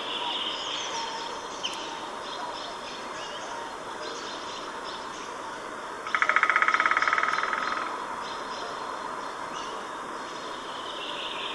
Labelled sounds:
White-backed Woodpecker (Dendrocopos leucotos)
- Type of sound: drumming